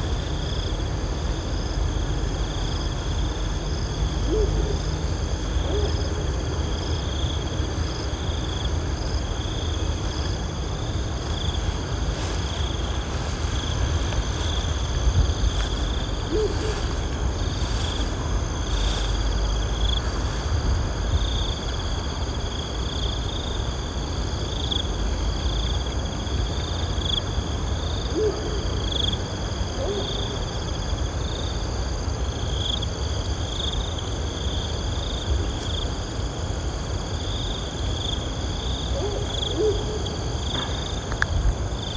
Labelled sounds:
Spotted Wood Owl (Strix seloputo)